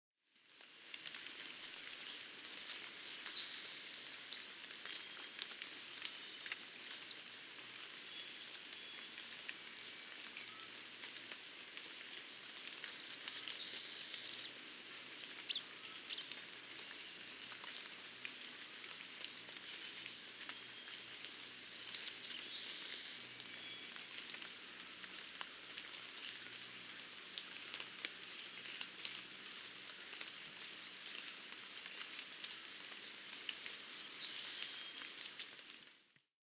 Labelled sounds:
Slaty Finch (Haplospiza rustica)
- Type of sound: song
- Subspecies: uniformis
- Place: Sendero los Quetzales (Cerro Punta side), Panama
- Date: 2015-03-03 07:00